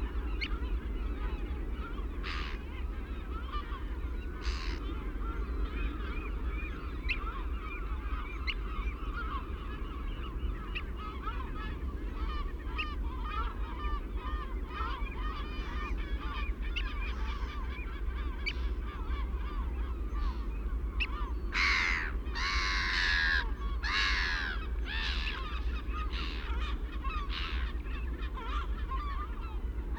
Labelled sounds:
Black-headed Gull (Chroicocephalus ridibundus)